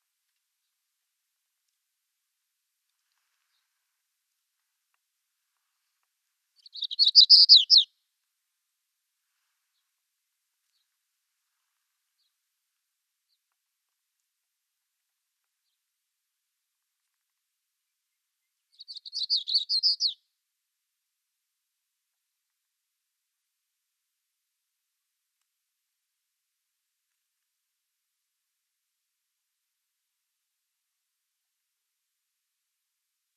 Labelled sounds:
Black-throated Grey Warbler (Setophaga nigrescens)